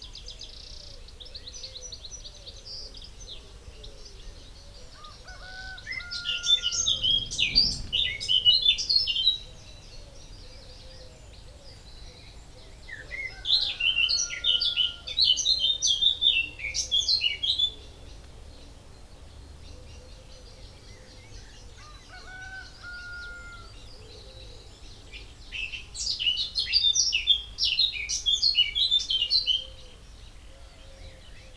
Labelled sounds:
Eurasian Blackcap (Sylvia atricapilla)
- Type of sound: song